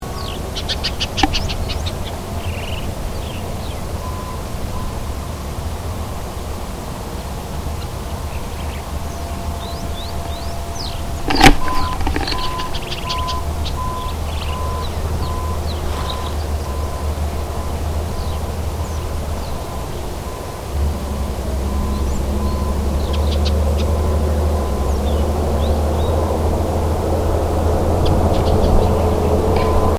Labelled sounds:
Snow Mountain Robin (Petroica archboldi)
- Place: Grasberg, Freeport, Snow Mts, Papua, Indonesia
- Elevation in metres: 4100
- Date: 2000-08-05 06:10